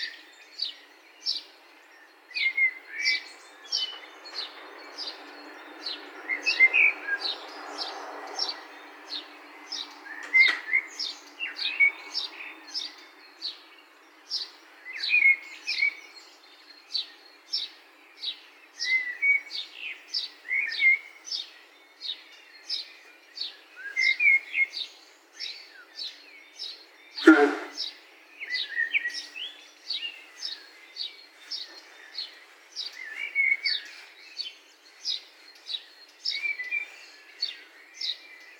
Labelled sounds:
House Sparrow (Passer domesticus)